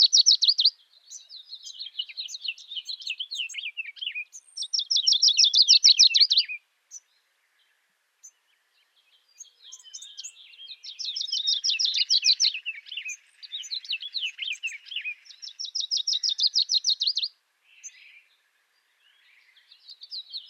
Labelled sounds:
Lucy's Warbler (Leiothlypis luciae)